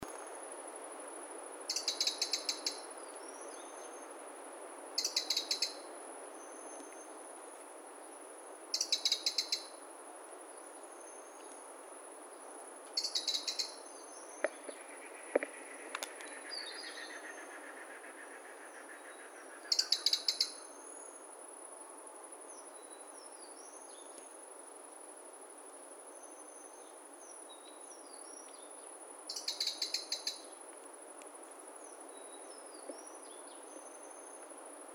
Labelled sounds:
Subdesert Brush Warbler (Nesillas lantzii)
- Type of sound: song?
- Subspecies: lantzii
- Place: Berenty Reserve, Toliara Prov., Madagascar
- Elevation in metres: 30
- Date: 2008-11-25 17:30